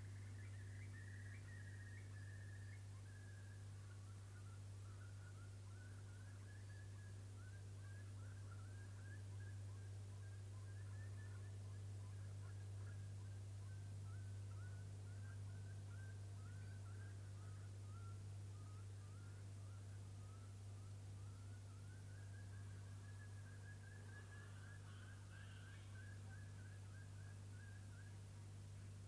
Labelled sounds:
Eurasian Curlew (Numenius arquata)